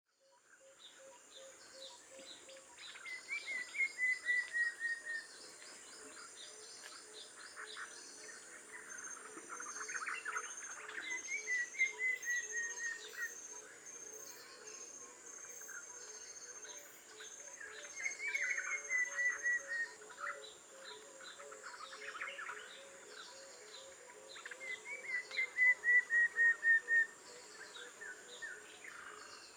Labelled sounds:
Kemp's Longbill (Macrosphenus kempi)
- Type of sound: song
- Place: Kakum NP, Ghana
- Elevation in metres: 140
- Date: 2017-11-05 09:03